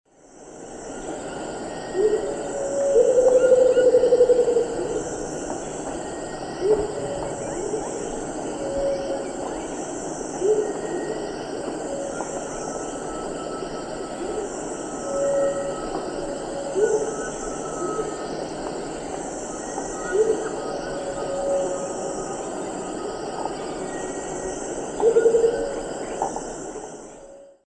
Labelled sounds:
Amazonian Motmot (Momotus momota)
- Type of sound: duet, song
- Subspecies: microstephanus
- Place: Sucumbíos: 'Sacha Lodge', n bank Río Napo, Ecuador
- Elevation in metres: 220